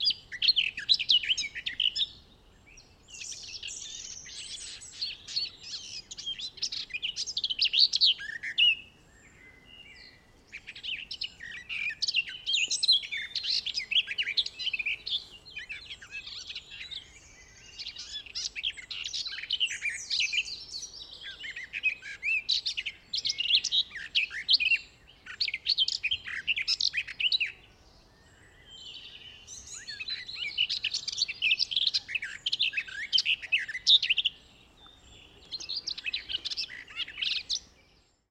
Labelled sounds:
Garden Warbler (Sylvia borin)
- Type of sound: song